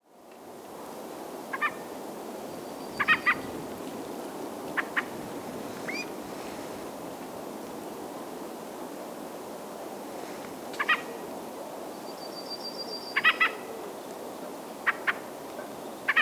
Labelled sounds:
Fieldfare (Turdus pilaris)
- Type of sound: song
- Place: Turzyn, Mazowieckie Voivodeship, Poland
- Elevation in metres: 80
- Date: 2022-03-20 11:00
- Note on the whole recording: Bird singing from trees in floodplain area